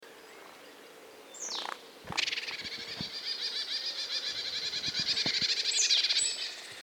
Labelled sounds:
Marsh Tit (Poecile palustris)
- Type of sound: alarm call
- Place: Dwingelderveld, Drenthe, Netherlands
- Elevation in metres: 5
- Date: 2009-03-30